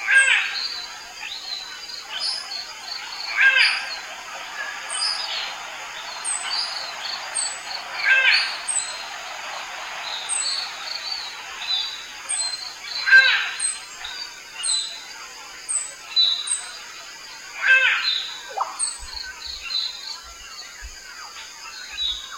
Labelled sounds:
Flores Crow (Corvus florensis)
- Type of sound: call